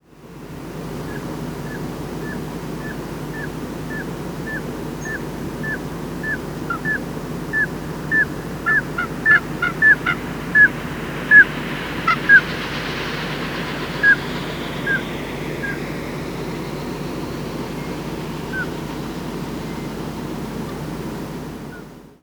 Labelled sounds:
Common Scoter (Melanitta nigra)
- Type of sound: nocturnal flight call
- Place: Nävekvarn, Nyköping Municipality, Södermanlands län, Sweden
- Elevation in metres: 40
- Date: 2022-05-01 02:45